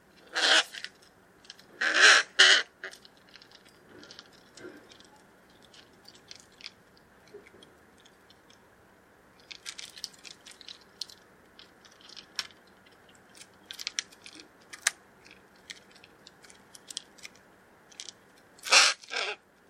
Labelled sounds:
Hooded Crow (Corvus cornix)
- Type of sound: call
- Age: adult, juvenile
- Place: Berlin-Kreuzberg, Germany
- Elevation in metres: 40
- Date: 2022-08-29 08:06
- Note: A juvenile Hooded crow (Corvus cornix) grunts. Urban enviroment with maple, poplar, basswood and plane trees, and also some bushes and lawns. Feeding place covered with gravel. WS853. Gain: 6 dB; NR: -9 dB; LPF: No; HPF: No. 14°C, light wind w, overcast sky. Bird ID verified by automatic wildlife camera